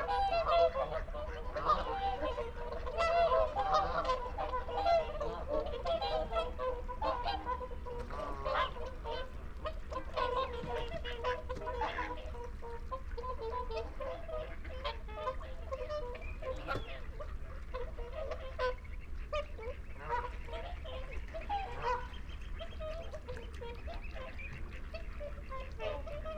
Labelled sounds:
Whooper Swan (Cygnus cygnus)